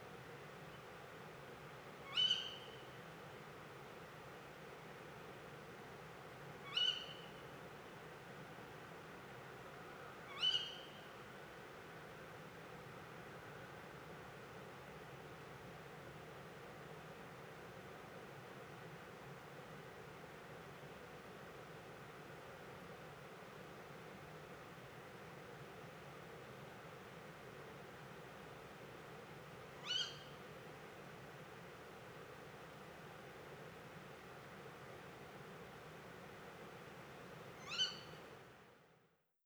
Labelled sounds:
Tawny Owl (Strix aluco)
- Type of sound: call